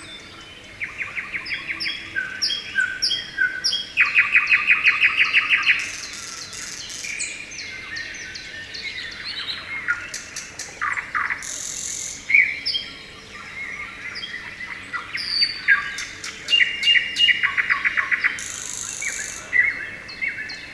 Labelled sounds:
Thrush Nightingale (Luscinia luscinia)
- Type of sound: song